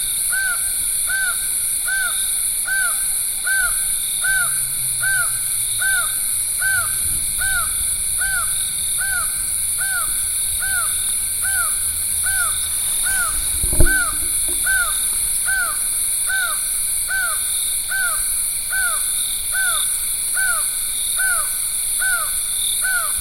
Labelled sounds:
Laughing Falcon (Herpetotheres cachinnans)
- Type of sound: song